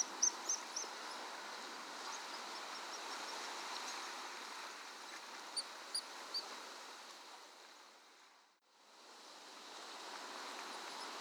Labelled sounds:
Pigeon Guillemot (Cepphus columba)